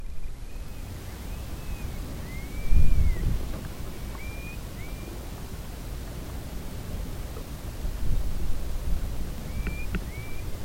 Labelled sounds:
Long-billed Curlew (Numenius americanus)
- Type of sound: song
- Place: Willow Creek Rec Area, Liberty County, Montana, United States
- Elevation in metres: 900
- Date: 2016-04-17 15:41
- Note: Recording Amplified